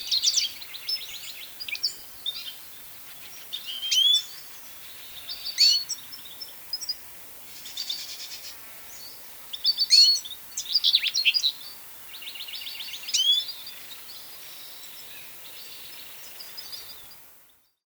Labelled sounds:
Lawrence's Goldfinch (Spinus lawrencei)